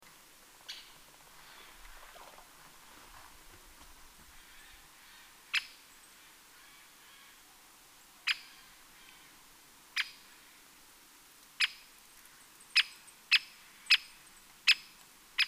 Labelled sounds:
Great Spotted Woodpecker (Dendrocopos major)
- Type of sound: call, flight call
- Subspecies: pinetorum
- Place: Poland Belsk Duży (near Mała Wieś), Grójec County, Masovian Voivodeship, Poland
- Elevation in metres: 190
- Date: 2013-02-20 12:00